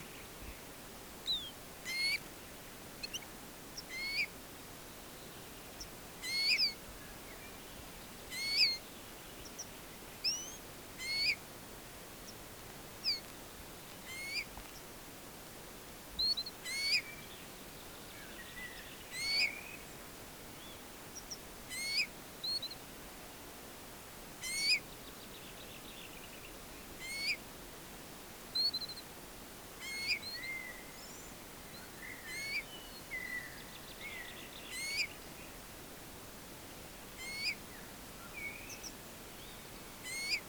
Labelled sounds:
Azores Bullfinch (Pyrrhula murina)
- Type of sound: call